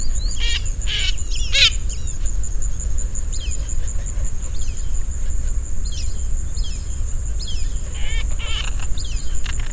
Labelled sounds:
Crested Caracara (Caracara plancus)
- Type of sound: flight call
- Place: Minatitlan, refineria de SAnta Alejandrina, Veracruz, Mexico
- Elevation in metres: 40
- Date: 2013-09-16 11:30
- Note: Three birds purchassing each other, in flight. We can heard the wing beat and 4 or 5 notes of the caracara